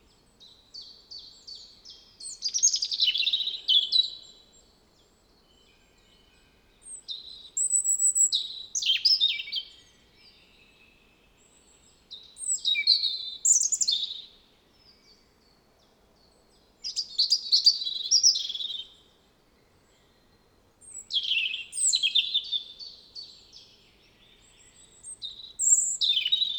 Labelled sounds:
European Robin (Erithacus rubecula)
- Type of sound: song